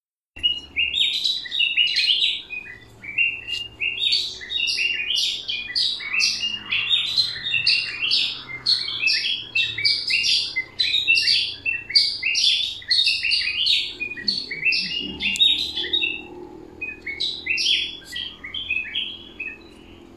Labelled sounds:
Annam Limestone Babbler (Gypsophila annamensis)
- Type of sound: song
- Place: Tambon Rong Kwang, Amphoe Rong Kwang, Chang Wat Phrae, Thailand
- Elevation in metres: 260
- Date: 2021-11-03 10:00